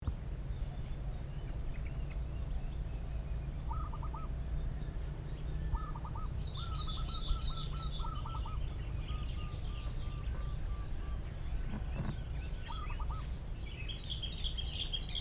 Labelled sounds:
Zebra Dove (Geopelia striata)
- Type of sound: song
- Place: Serangan island (center), Bali, Indonesia
- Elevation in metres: 10
- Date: 2013-10-16 10:00